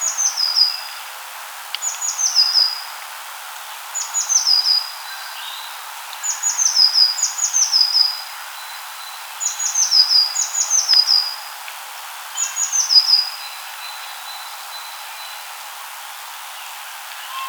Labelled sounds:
Great Tit (Parus major)
- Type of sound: song
- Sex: male
- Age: adult
- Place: Lesopark Shcholokovskiy Khutor (near Nizhnij Novgorod), Nizhny Novgorod Urban Okrug, Nizhegorodskaya oblast', Russian Federation
- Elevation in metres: 150
- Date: 2020-05-03 16:50